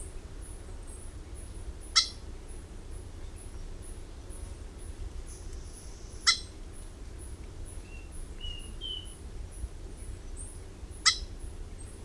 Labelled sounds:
Grass-green Tanager (Chlorornis riefferii)
- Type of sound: song